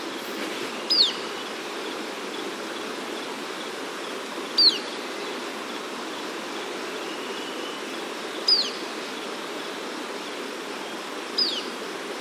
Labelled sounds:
Cherry-throated Tanager (Nemosia rourei)
- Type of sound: call
- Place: Mata dos Caetés, Vargem Alta, Espírito Santo, Brazil
- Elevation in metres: 1200
- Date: 2017-03-22 07:30